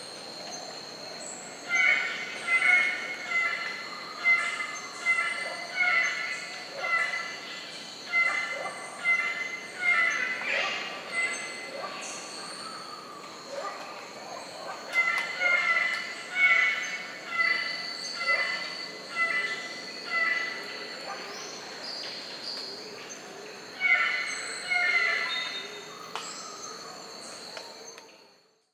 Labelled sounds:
Blue-backed Parrot (Tanygnathus sumatranus)
- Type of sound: call